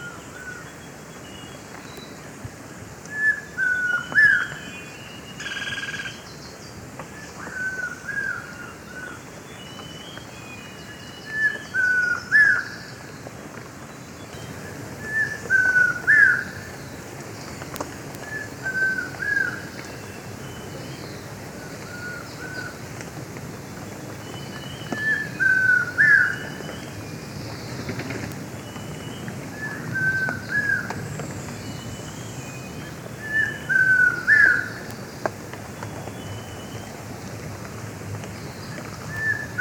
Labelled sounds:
Chestnut-crowned Antpitta (Grallaria ruficapilla)
- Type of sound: song